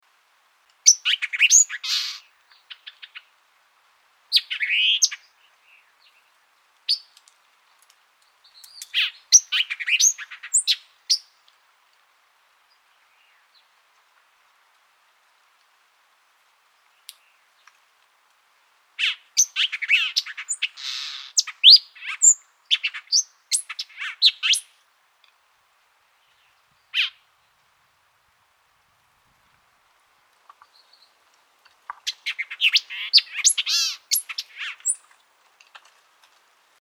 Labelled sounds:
Thick-billed Vireo (Vireo crassirostris)
- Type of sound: song
- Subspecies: cubensis
- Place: Cayo Peradon Grande, Cuba
- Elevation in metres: 0
- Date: 2015-04-20